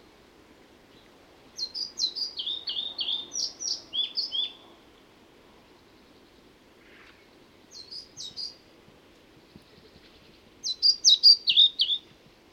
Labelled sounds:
European Pied Flycatcher (Ficedula hypoleuca)
- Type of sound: song